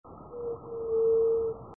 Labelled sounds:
White-tipped Dove (Leptotila verreauxi)
- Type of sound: song
- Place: La Estanzuela, Monterrey, Nuevo León, Mexico
- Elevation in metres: 750
- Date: 2021-04-16 07:30